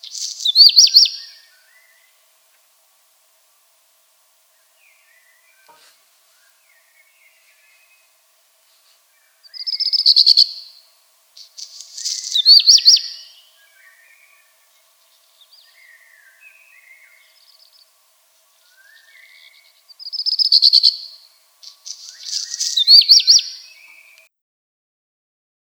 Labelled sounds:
Black Redstart (Phoenicurus ochruros)
- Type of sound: song